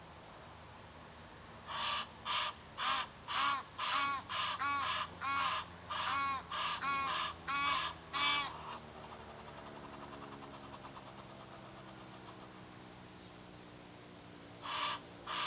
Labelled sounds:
Egyptian Goose (Alopochen aegyptiaca)
- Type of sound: call
- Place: Suedsee, Laupheim, Biberach, Tübingen, Baden-Württemberg, Germany
- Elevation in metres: 500
- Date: 2023-09-13 07:15